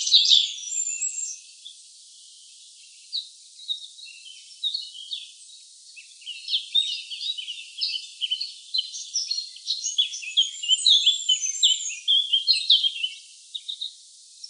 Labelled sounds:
Goldcrest (Regulus regulus)
- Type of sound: song